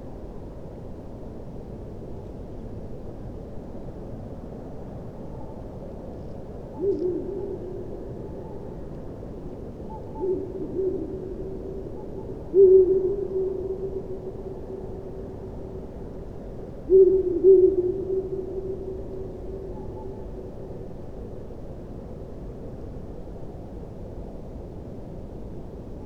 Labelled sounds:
Ural Owl (Strix uralensis)
- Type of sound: song